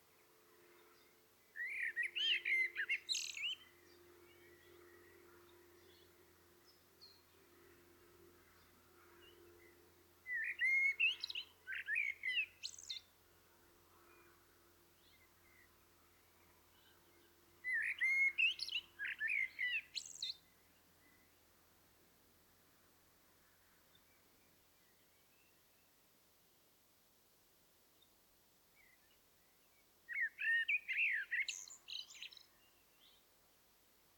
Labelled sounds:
Common Blackbird (Turdus merula)
- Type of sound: song